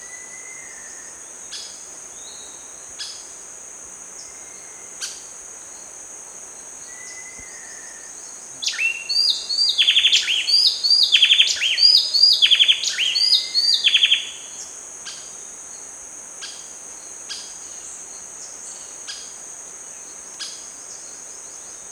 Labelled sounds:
Bay Wren (Cantorchilus nigricapillus)
- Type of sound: song
- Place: Piji Basal, Darién Province, Panama
- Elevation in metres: 30
- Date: 2022-03-01 16:14